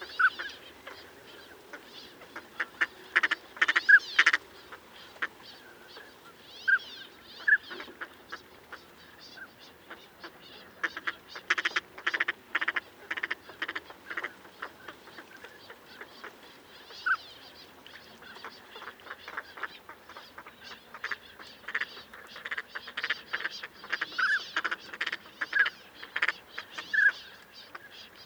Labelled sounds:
Northern Pintail (Anas acuta)
- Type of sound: call